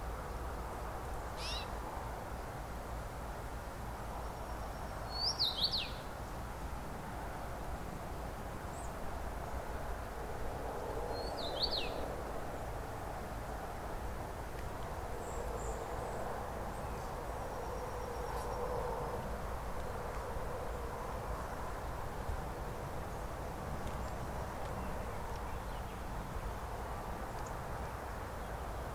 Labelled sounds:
Common Rosefinch (Carpodacus erythrinus)